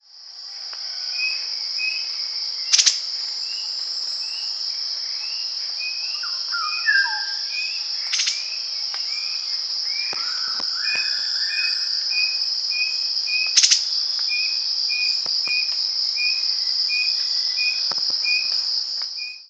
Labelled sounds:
Sumba Flycatcher (Ficedula harterti)
- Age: adult
- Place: Km 70, Lewa-Waikabubak Hwy, Sumba, Indonesia
- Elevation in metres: 500
- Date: 2016-04-22 08:30